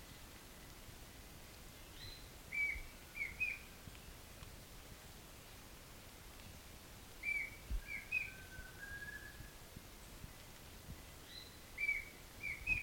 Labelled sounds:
Brown-banded Antpitta (Grallaria milleri)
- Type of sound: song